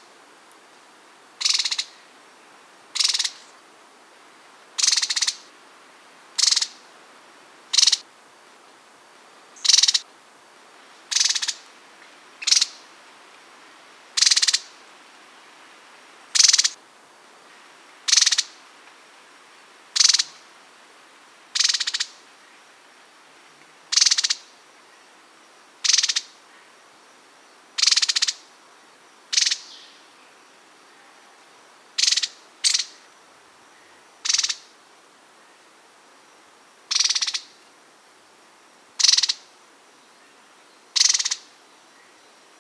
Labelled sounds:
Scalloped Antbird (Myrmoderus ruficauda)
- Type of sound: alarm call